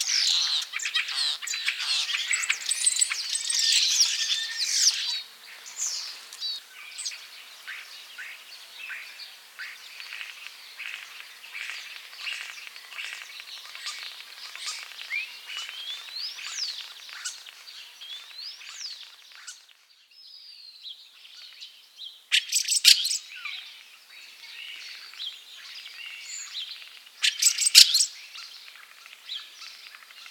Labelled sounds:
Common Starling (Sturnus vulgaris)